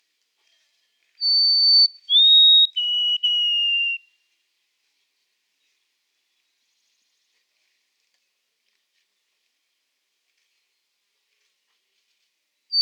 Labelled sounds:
White-throated Sparrow (Zonotrichia albicollis)
- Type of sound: song
- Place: Arrondissement de Saint-Claude (near Les Bouchoux), Jura, Bourgogne-Franche-Comté, France
- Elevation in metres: 900
- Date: 2022-06-04 15:00